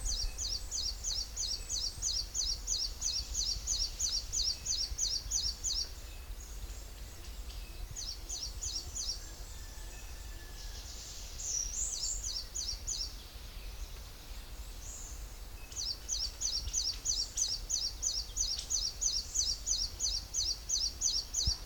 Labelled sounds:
Sao Tome Prinia (Prinia molleri)
- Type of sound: song
- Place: Caué, São Tomé, Sao Tome
- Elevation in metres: 100
- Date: 2016-08-16 05:30
- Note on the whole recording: The location is approximate, just south of Angolares near a lodge called "Mionga". Song and wingsnapping can be heard